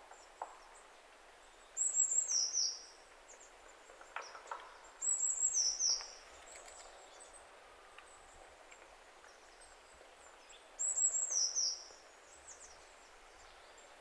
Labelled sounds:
Eurasian Blue Tit (Cyanistes caeruleus)
- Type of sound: call